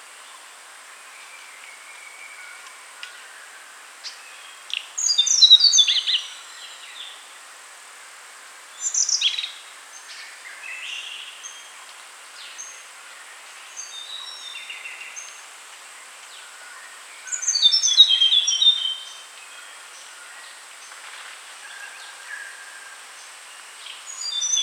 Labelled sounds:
Blue-throated Blue Flycatcher (Cyornis rubeculoides)
- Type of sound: song